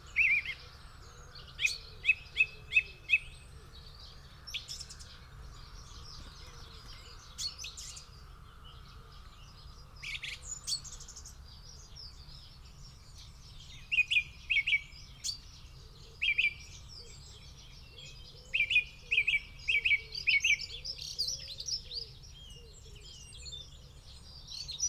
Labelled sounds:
Song Thrush (Turdus philomelos)
- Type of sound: song